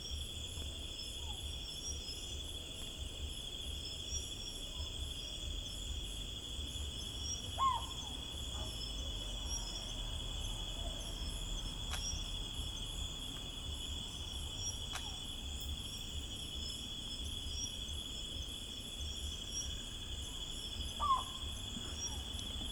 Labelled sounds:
Collared Scops Owl (Otus lettia)
- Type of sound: song
- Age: adult
- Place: Ban Luang (near Khuang Pao), Chom Thong District, Chiang Mai, Thailand
- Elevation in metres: 320
- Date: 2023-12-18 20:08